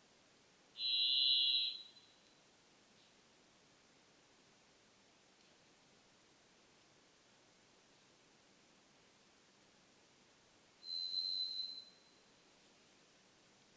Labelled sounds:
Varied Thrush (Ixoreus naevius)
- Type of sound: song